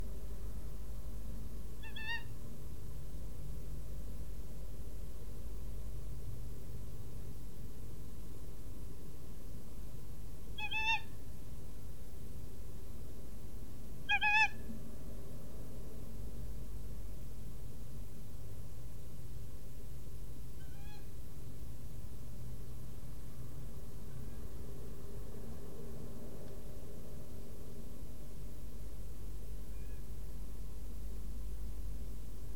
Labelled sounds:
Eurasian Coot (Fulica atra)
- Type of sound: flight call, nocturnal flight call
- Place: Great Britain (near Hunmanby), North Yorkshire, England, United Kingdom
- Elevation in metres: 60
- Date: 2020-03-25 21:14